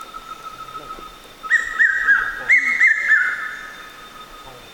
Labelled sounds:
Red-chested Cuckoo (Cuculus solitarius)
- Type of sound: song
- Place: Budongo forest, Royal Mile, Bujenje (near Masindi), Masindi, Western Region, Uganda
- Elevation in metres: 1100
- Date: 2018-07-25 00:00